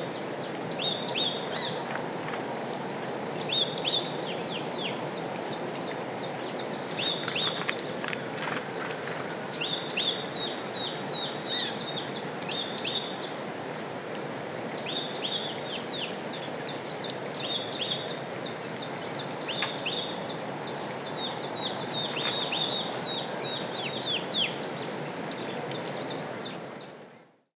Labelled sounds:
Green Shrike-babbler (Pteruthius xanthochlorus)